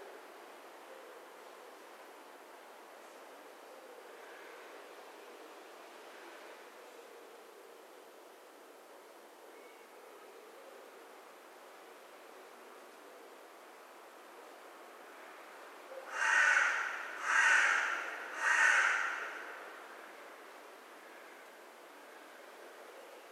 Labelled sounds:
Hooded Crow (Corvus cornix)